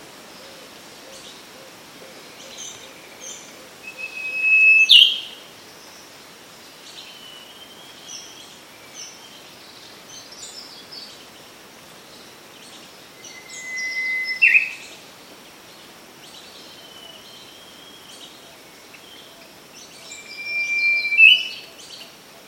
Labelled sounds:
Tanimbar Bush Warbler (Horornis carolinae)
- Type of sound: song